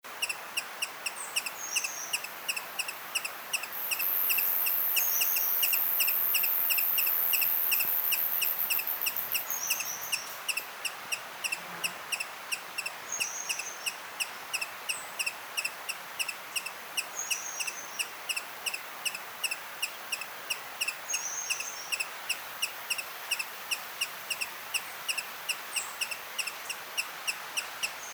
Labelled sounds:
White-booted Racket-tail (Ocreatus underwoodii)
- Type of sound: call
- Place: Tandayapa Bird Lodge, Pichincha, Ecuador
- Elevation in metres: 1800
- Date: 2017-11-17 11:30
- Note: About 10ft away near feeders